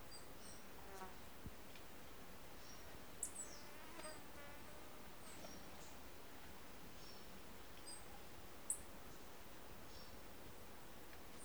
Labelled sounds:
Chestnut-headed Tanager (Thlypopsis pyrrhocoma)
- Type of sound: call
- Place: Parque Estadual dos Três Picos, Nova Friburgo, RJ, Brazil
- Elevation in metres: 1500
- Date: 2010-04-23 10:10